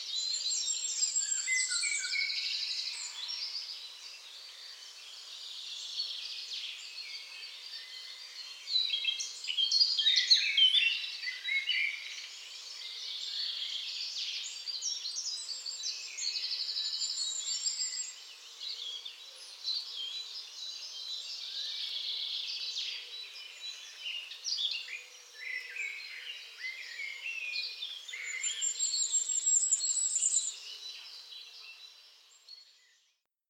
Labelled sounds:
Common Firecrest (Regulus ignicapilla)
- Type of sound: song